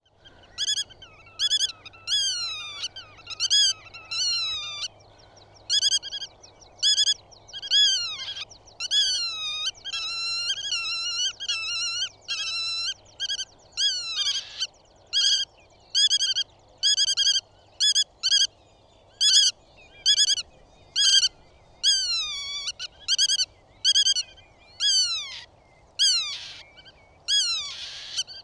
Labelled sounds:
Black-tailed Godwit (Limosa limosa)
- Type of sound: alarm call, call
- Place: Herculesdammarna, Kristianstad Skåne län, Sweden
- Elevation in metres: 0
- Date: 2019-05-28 06:30